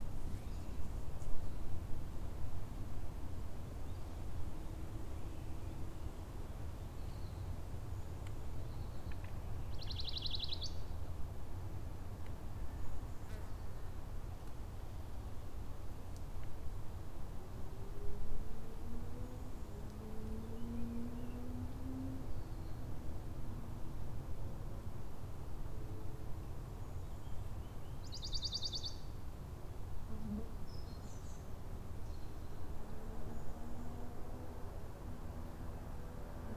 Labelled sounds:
Western Bonelli's Warbler (Phylloscopus bonelli)
- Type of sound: song
- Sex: male
- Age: adult
- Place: Mata da Machada, Portugal
- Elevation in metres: 10
- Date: 2022-06-14 18:44